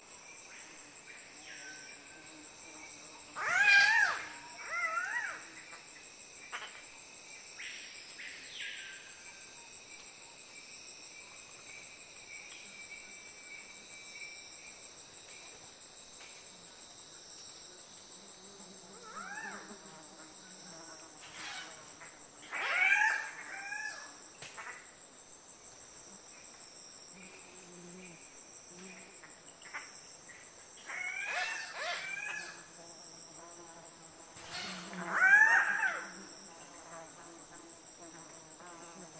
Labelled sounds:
Guianan Cock-of-the-rock (Rupicola rupicola)
- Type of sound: song
- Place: Roura, Cayenne, French Guiana
- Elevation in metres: 220
- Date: 2017-09-04 15:30